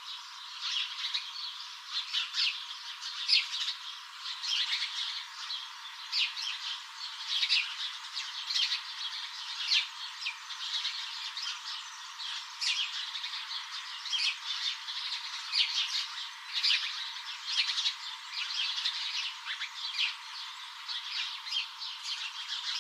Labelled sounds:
House Sparrow (Passer domesticus)
- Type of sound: call